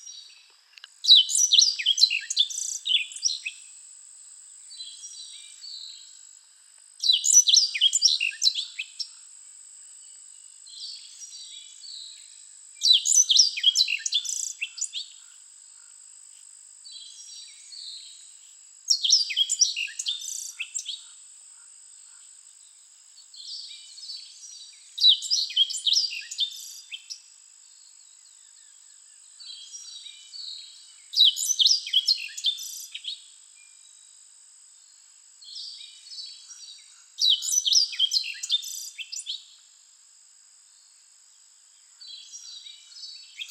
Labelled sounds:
Orange-billed Nightingale-Thrush (Catharus aurantiirostris)
- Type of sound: song